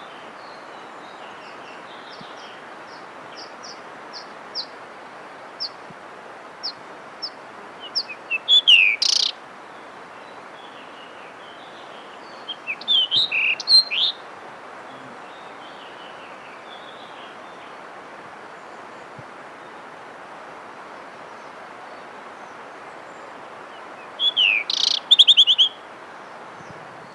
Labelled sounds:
Pied Bush Chat (Saxicola caprata)